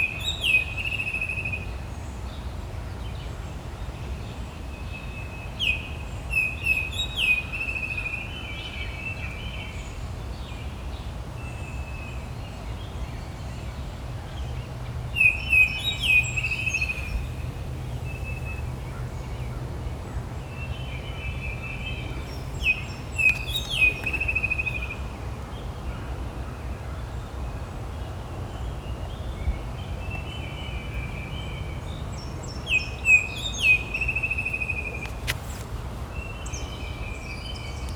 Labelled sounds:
Baltimore Oriole (Icterus galbula)
- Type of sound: song